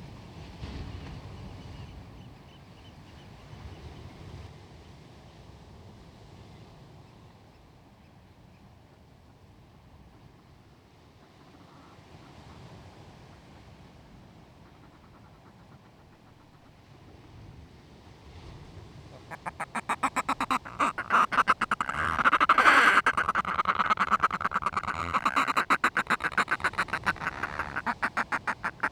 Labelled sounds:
Northern Fulmar (Fulmarus glacialis)
- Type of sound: call